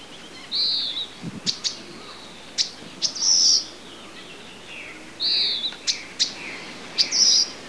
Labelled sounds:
Bewick's Wren (Thryomanes bewickii)
- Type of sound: song
- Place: Cave Creek Road, Chiricahua Mts., Arizona, United States
- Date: 1992-06-21
- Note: various scolds